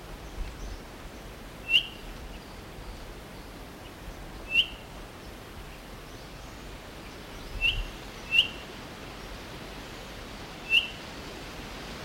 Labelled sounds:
Yellow-throated Whistler (Pachycephala macrorhyncha)
- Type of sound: call